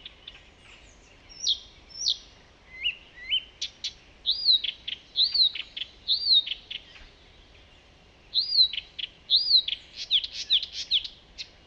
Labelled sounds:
Blyth's Reed Warbler (Acrocephalus dumetorum)
- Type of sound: song